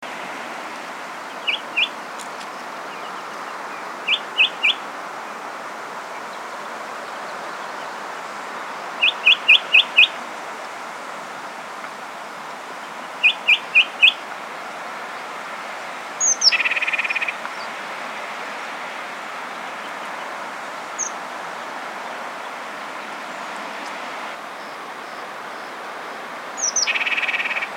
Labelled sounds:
Ashy Tit (Melaniparus cinerascens)
- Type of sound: call
- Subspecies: cinerascens
- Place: Benfontijn Gamereserve, Lejweleputswa, Free State, South Africa
- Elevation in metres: 1200
- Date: 2013-01-06